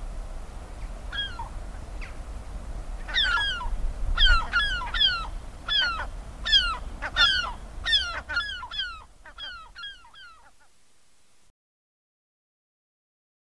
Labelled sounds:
European Herring Gull (Larus argentatus)
- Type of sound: call